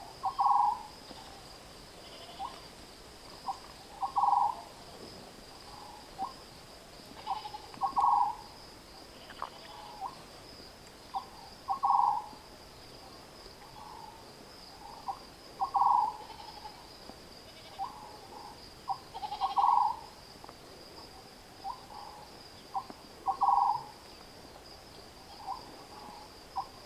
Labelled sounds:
Socotra Scops Owl (Otus socotranus)
- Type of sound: call